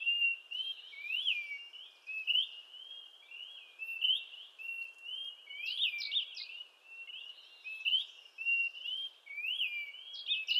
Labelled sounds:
Greater Pewee (Contopus pertinax)
- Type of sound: dawn song